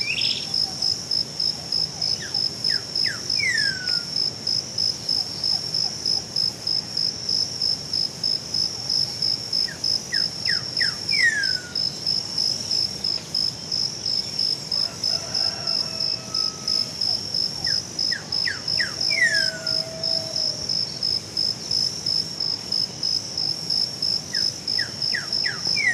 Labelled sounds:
Blue-grey Saltator (Saltator coerulescens)
- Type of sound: song